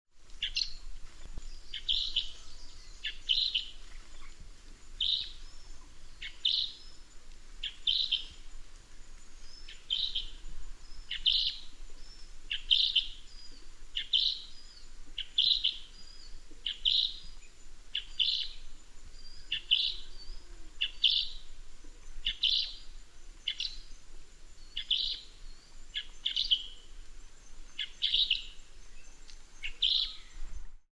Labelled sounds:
Malagasy Bulbul (Hypsipetes madagascariensis)
- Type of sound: song
- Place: Ankarafantsika NP, Mahajanga, Madagascar
- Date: 2012-10-10 06:00